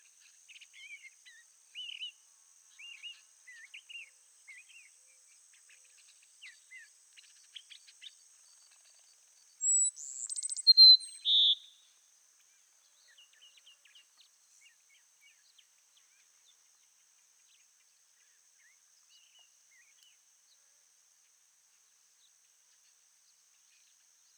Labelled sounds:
Cassin's Sparrow (Peucaea cassinii)
- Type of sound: song